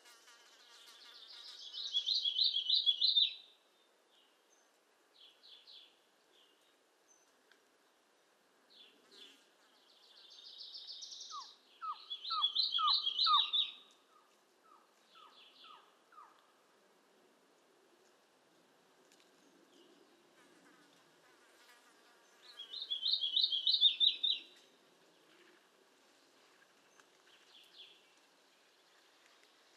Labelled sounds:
Painted Whitestart (Myioborus pictus)
- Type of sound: song